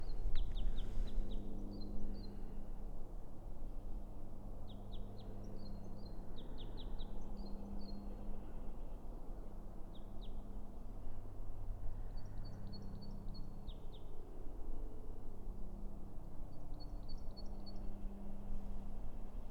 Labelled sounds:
Red Crossbill (Loxia curvirostra)
- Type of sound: song
- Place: Marsh-Billings-Rockefeller NHP, Woodstock, Windsor County, Vermont, United States
- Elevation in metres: 300
- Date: 2012-02-11 09:00